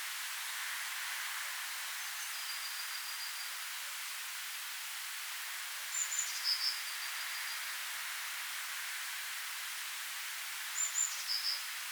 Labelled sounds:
Eurasian Blue Tit (Cyanistes caeruleus)
- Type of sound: song